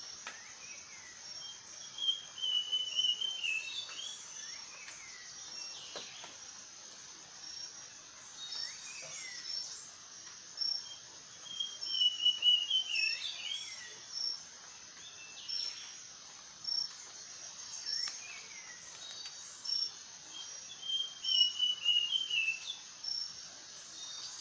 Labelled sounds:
Blue-black Grosbeak (Cyanoloxia cyanoides)
- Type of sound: song